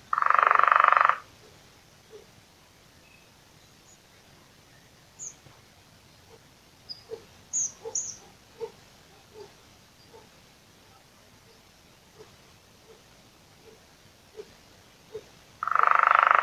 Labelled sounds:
Lesser Spotted Woodpecker (Dryobates minor)
- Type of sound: drumming